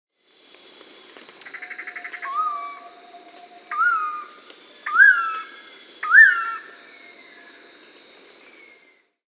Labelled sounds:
Screaming Piha (Lipaugus vociferans)
- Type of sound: call
- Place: Mozeskreek area, W Suriname, Suriname
- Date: 2012-03-14